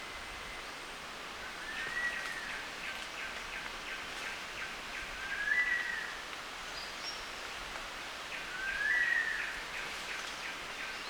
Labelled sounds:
Crested Serpent Eagle (Spilornis cheela)
- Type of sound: call